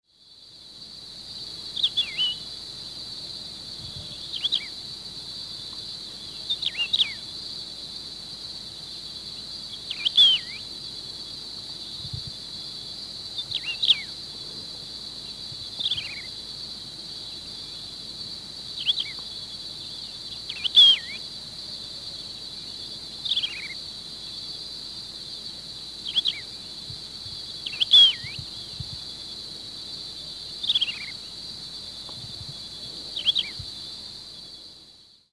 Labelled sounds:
Wedge-tailed Grass Finch (Emberizoides herbicola)
- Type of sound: song
- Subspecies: sphenurus
- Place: Zamora-Chinchipe: SE Zumba: turnoff to Chito on La Chonta - El Chorro road, Ecuador
- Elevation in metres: 1150
- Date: 2003-06-24 06:15